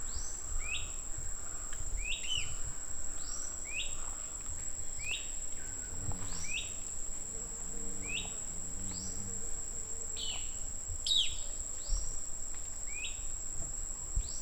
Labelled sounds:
Golden-headed Manakin (Ceratopipra erythrocephala)
- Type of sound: song